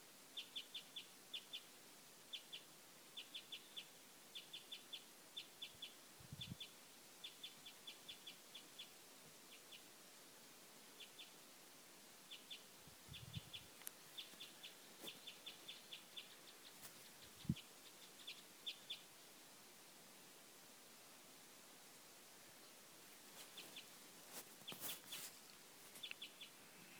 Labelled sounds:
Red Crossbill (Loxia curvirostra)